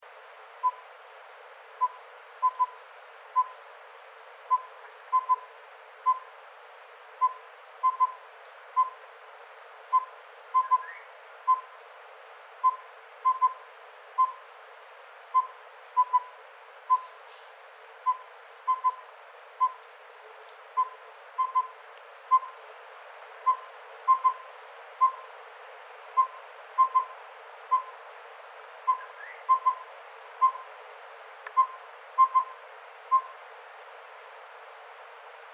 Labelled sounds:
Collared Owlet (Taenioptynx brodiei)
- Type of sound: song
- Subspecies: brodiei
- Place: Shimentai, Yingde, Qingyuan Shi, Guangdong Sheng, China
- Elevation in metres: 190
- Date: 2016-02-28 09:00